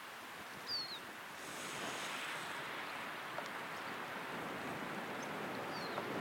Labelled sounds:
Eurasian Siskin (Spinus spinus)
- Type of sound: flight call
- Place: Arrondissement de Cherbourg (near Vicq-sur-Mer), Manche, Normandy, France
- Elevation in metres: 0
- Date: 2023-11-06 11:30